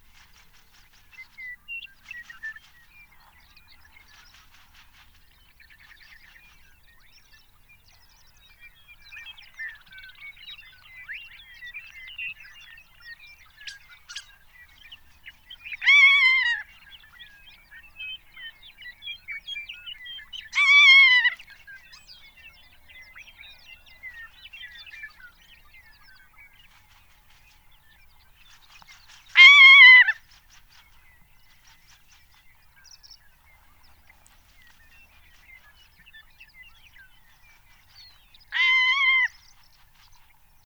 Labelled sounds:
Ferruginous Hawk (Buteo regalis)
- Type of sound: call